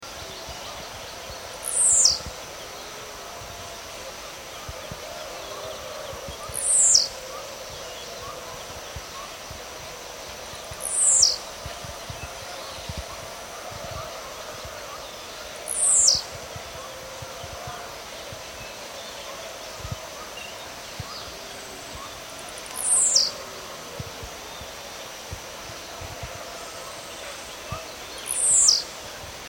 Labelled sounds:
Blue-black Grassquit (Volatinia jacarina)
- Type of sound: display call
- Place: La Mesa, Cocle Province, Panama
- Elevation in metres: 800
- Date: 2007-06-14 8:00